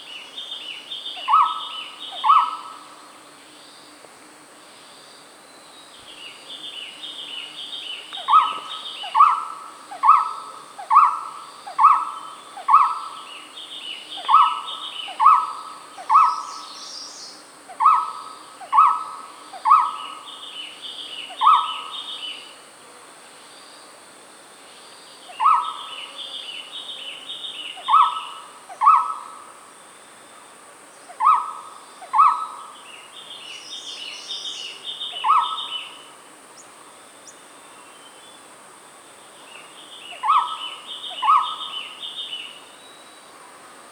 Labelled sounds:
Golden-throated Barbet (Psilopogon franklinii)
- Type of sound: song